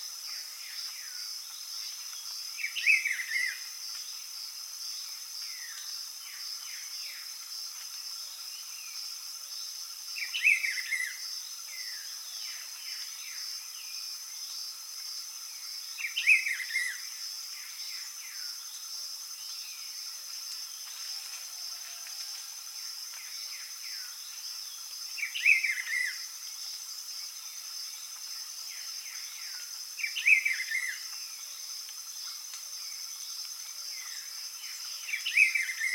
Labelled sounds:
Rufous-browed Peppershrike (Cyclarhis gujanensis)
- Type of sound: song